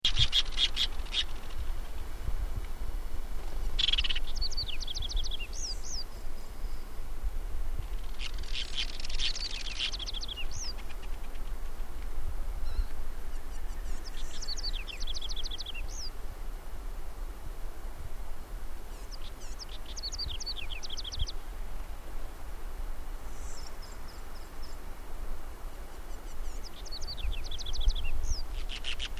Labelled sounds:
Striated Earthcreeper (Geocerthia serrana)
- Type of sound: call
- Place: Runatullo (along a road to Satipo), Junin, Peru
- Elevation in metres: 3820
- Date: 2008-05-03 06:54
- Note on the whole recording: last calls made in flight. pair present. same birds as XC20670